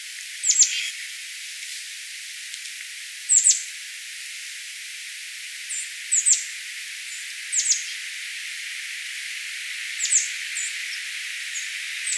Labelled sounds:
Tufted Titmouse (Baeolophus bicolor)
- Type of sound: call
- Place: Julian L. Capik Nature Preserve (near Sayreville), Middlesex County, New Jersey, United States
- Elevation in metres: 10
- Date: 2020-12-26 08:00